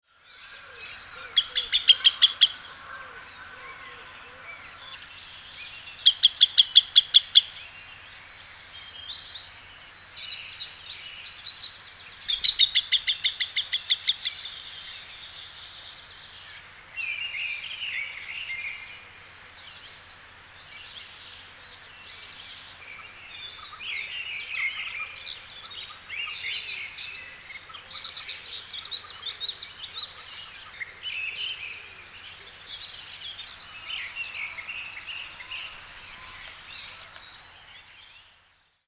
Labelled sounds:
Green Sandpiper (Tringa ochropus)
- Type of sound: call
- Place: Västra Götalands län, Sweden
- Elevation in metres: 90
- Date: 2019-04-21 06:04